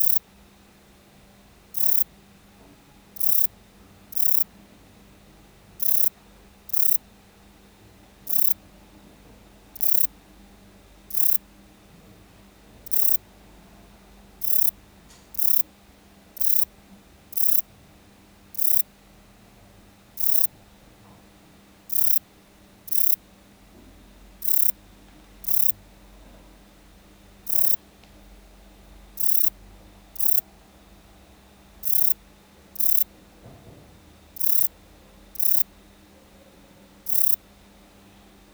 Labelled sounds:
Pterolepis pedata
- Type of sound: calling song